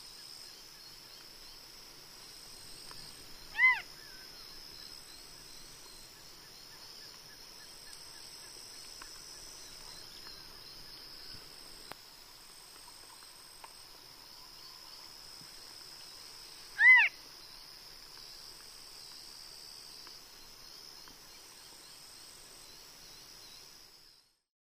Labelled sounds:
Malagasy Harrier (Circus macrosceles)
- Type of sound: call